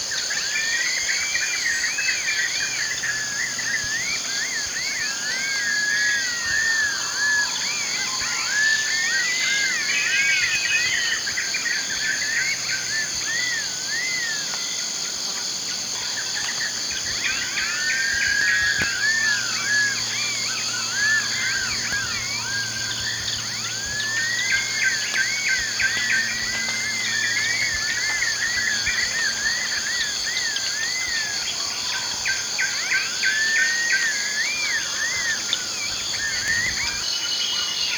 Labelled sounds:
Little Green Pigeon (Treron olax)
- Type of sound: song
- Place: Taman Negara, Pahang, Malaysia
- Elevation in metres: 100
- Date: 1984-04-26 07:15
- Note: A few birds in fruiting trees at forest edge at Kuala Tahan park HQ